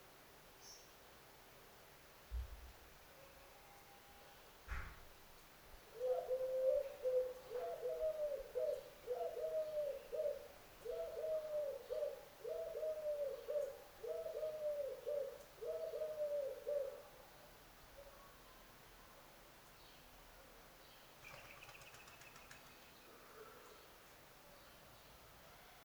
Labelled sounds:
Eurasian Collared Dove (Streptopelia decaocto)